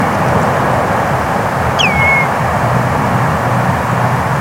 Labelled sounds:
Common Redshank (Tringa totanus)
- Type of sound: nocturnal flight call
- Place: Ireland (near Ballyvoge), Cork, County Cork, Ireland
- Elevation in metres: 50
- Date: 2021-07-07 02:30